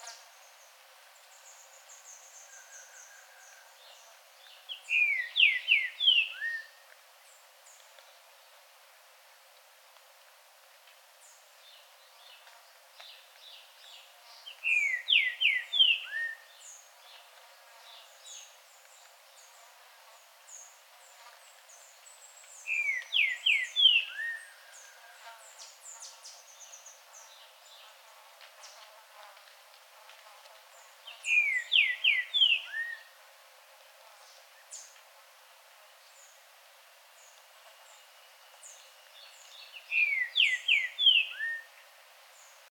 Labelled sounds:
Green-winged Saltator (Saltator similis)
- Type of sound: song